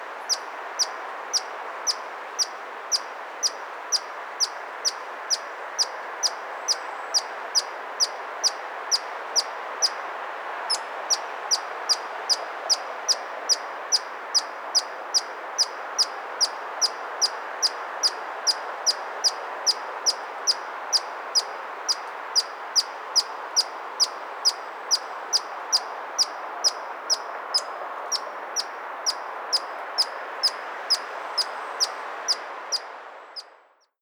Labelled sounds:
Blue-chested Hummingbird (Polyerata amabilis)
- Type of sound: call
- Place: Metropolitan Park, Panama city, Panama
- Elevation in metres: 100
- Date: 2019-01-29 16:30